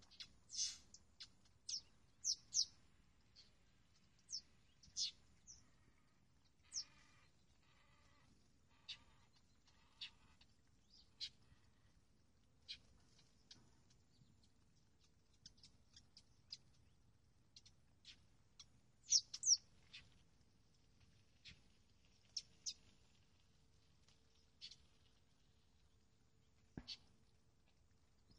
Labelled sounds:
Black-headed Weaver (Ploceus melanocephalus)